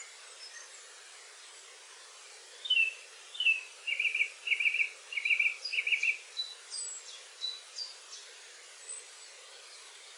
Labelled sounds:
Song Thrush (Turdus philomelos)
- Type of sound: song